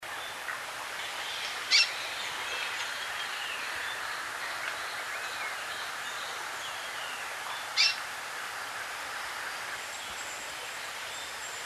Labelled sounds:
Crimson-fronted Cardinal (Paroaria baeri)
- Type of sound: call
- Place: Barreira do Campo, Rio Araguaia, Santana do Araguaia, Pará, Brazil
- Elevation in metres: 170
- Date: 2004-04-28 10:00
- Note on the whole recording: DCB 470-21